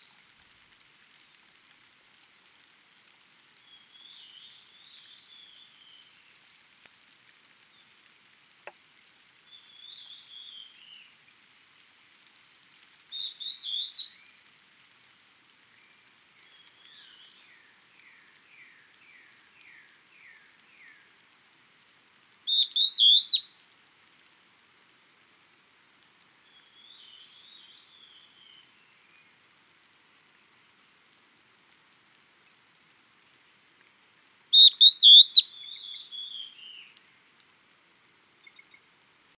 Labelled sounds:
Stripe-backed Antbird (Myrmorchilus strigilatus)
- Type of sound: song